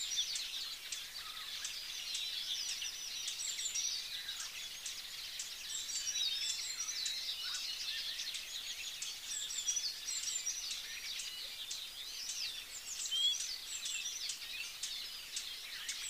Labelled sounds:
Common Linnet (Linaria cannabina)